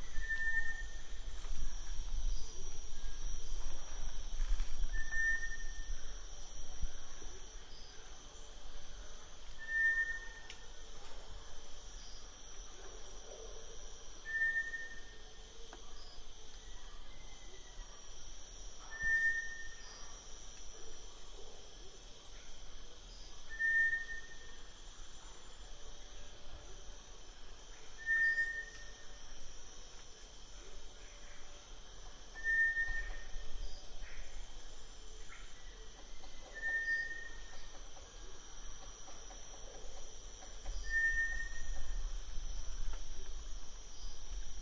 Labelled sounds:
Bartlett's Tinamou (Crypturellus bartletti)
- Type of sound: song